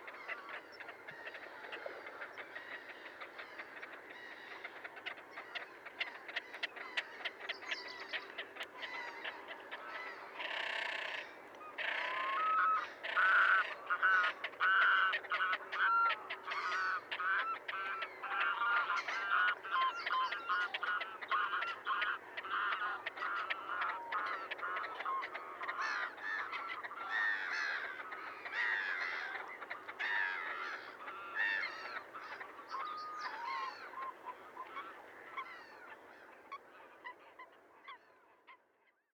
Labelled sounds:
Great Crested Grebe (Podiceps cristatus)
- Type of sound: song